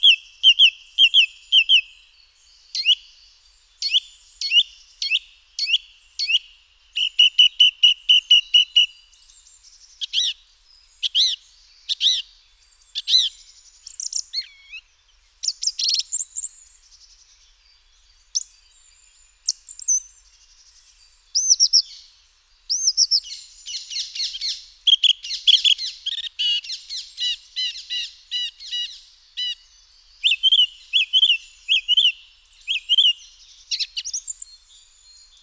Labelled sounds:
Song Thrush (Turdus philomelos)
- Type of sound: song